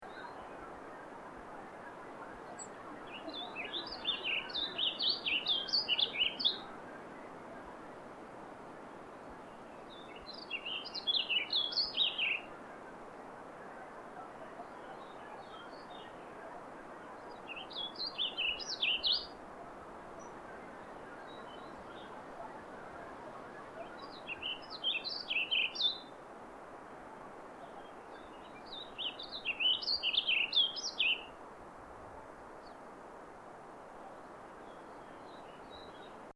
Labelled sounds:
Warbling Vireo (Vireo gilvus)
- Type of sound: song
- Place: Cherry Creek Campground, Gila NF, New Mexico, United States
- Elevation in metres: 2100
- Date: 2017-05-14 16:38
- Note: This bird was singing from high up in some tall alders along the stream. This was just south of Cherry Creek campground where the water surfaces again. It sang non-stop for at least 30 minutes, the same sleepy song. Made one filter pass to reduce sound of wind and water